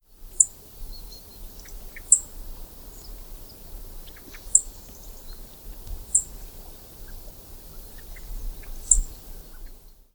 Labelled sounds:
Song Thrush (Turdus philomelos)
- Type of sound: call
- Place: Vänö, Kemiö, Southwest Finland, Finland
- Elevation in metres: 10
- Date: 2011-05-21 07:00